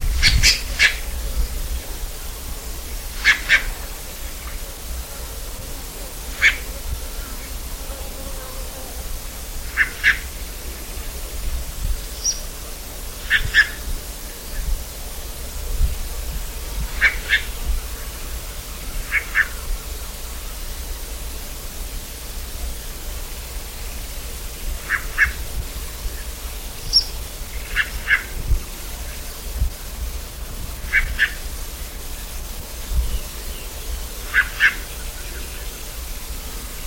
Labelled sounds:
Pale-breasted Thrush (Turdus leucomelas)
- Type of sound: call
- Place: Morro Vermelho, Nísia Floresta, Rio Grande do Norte, Brazil
- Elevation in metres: 70
- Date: 2004-11-17 06:00